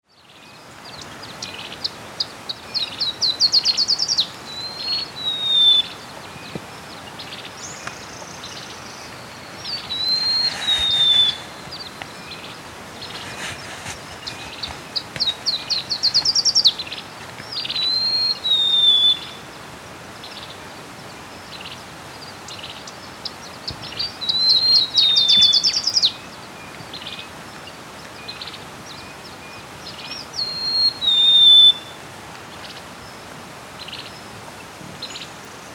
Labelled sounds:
Buff-breasted Mountain Tanager (Dubusia taeniata)
- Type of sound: song
- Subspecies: taeniata
- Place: Napo: above Oyacachi, Ecuador
- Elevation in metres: 3400
- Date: 1996-01-10 06:17